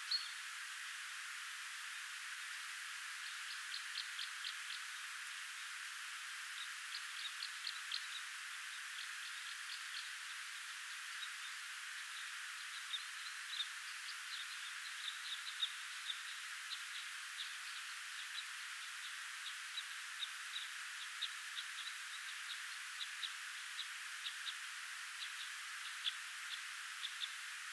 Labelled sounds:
Red Crossbill (Loxia curvirostra)